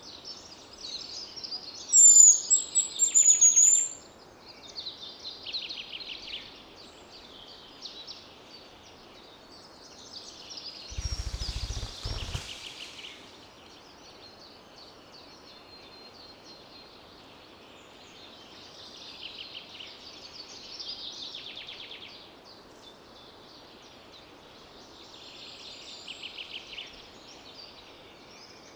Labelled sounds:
Hazel Grouse (Tetrastes bonasia)
- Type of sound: song